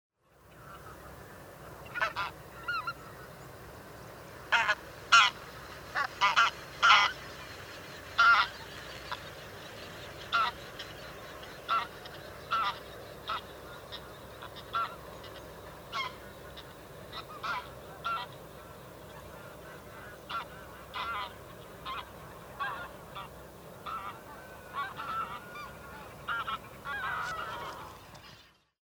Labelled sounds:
Greater White-fronted Goose (Anser albifrons)
- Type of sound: call, flight call
- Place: Doelpolder, Doel, Oost-Vlaanderen, Belgium
- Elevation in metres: 0
- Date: 2020-11-23 09:00
- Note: Group flying over. Calls and wingnoise